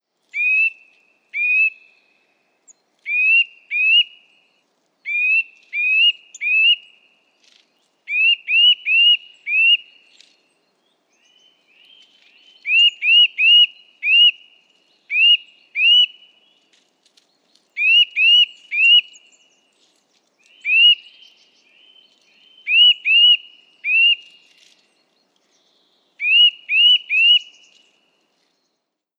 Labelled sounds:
Eurasian Nuthatch (Sitta europaea)
- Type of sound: call
- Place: Baggböle, Umeå, Västerbottens län, Sweden
- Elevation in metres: 10
- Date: 2022-03-08 08:00